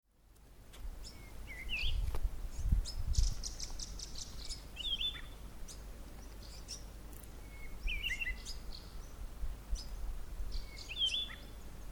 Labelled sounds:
Cape Robin-Chat (Cossypha caffra)
- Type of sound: song
- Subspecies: iolaema
- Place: Zomba plateau, Malawi
- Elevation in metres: 1650
- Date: 2010-03-28 08:30